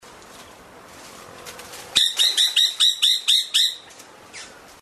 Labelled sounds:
Golden-olive Woodpecker (Colaptes rubiginosus)
- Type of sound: alarm call
- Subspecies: rubripileus
- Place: Malacatos, Loja, Ecuador
- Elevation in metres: 1500
- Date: 2013-07-11 10:00